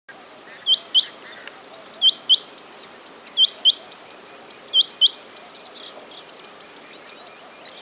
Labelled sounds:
Rain Quail (Coturnix coromandelica)
- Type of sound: song
- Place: Nannaj, Maharashtra, India
- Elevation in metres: 550
- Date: 2012-09-16 07:30